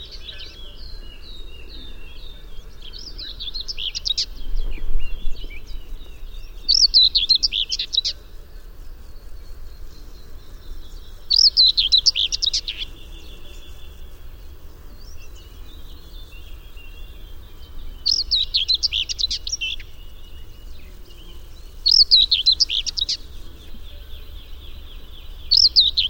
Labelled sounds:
Common Whitethroat (Curruca communis)
- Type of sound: song